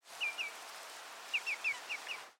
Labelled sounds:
Common Greenshank (Tringa nebularia)
- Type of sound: flight call
- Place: Gmina Dalików (near Sarnów), Poddębice County, Łódź Voivodeship, Poland
- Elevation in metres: 140
- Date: 2022-07-16 13:00